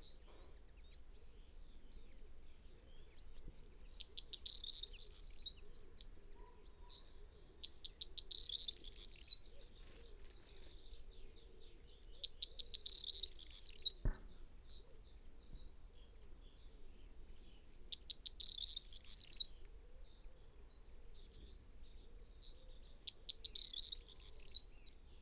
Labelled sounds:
Corn Bunting (Emberiza calandra)
- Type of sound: song